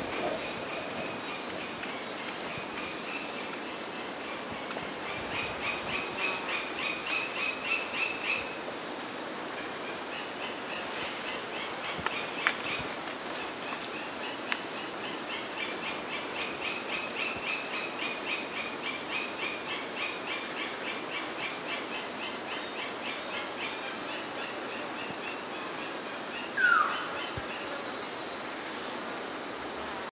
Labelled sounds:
Plain-winged Woodcreeper (Dendrocincla turdina)
- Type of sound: song